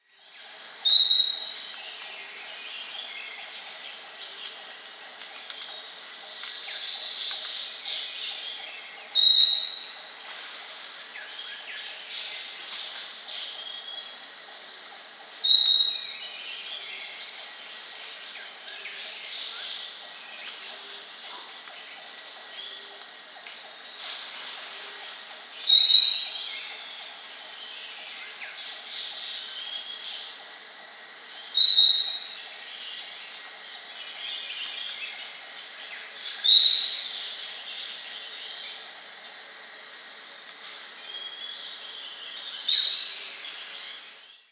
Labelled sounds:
Grey-headed Canary-flycatcher (Culicicapa ceylonensis)
- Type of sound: song
- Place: Sri Phang Nga National Park, Khura Buri, Chang Wat Phang-nga, Thailand
- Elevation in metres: 70
- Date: 2016-04-14 07:00